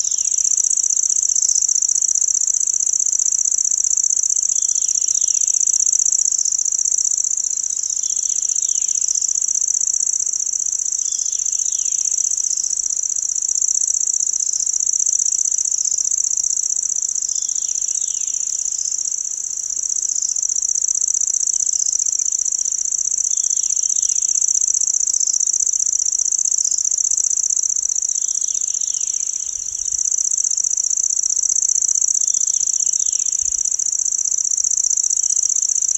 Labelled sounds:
Lanceolated Warbler (Locustella lanceolata)
- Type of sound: song